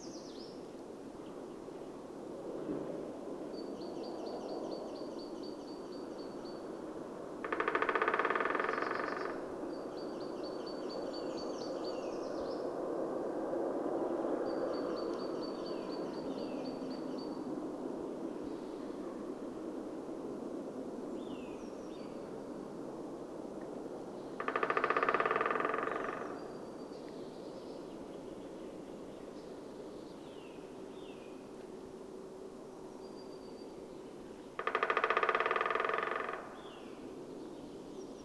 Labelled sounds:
White-backed Woodpecker (Dendrocopos leucotos)
- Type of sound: drumming